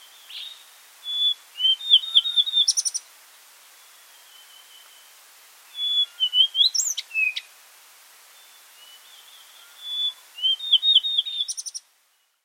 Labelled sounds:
Brown Scrub Robin (Cercotrichas signata)
- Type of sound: song